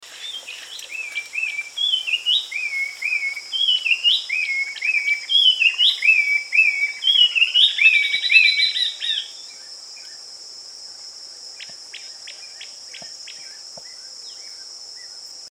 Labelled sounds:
Oriole Warbler (Hypergerus atriceps)
- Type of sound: song
- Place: Shai Hills Reserve, Ghana
- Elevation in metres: 80
- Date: 2016-04-19